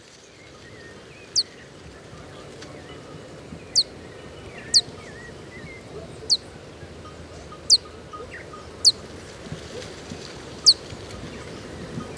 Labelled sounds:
Ruby-topaz Hummingbird (Chrysolampis mosquitus)
- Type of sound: call
- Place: Campina Grande, Campina Grande, Paraíba, Brazil
- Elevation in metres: 550
- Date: 2023-03-12 07:00
- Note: Husky vocalization coming from female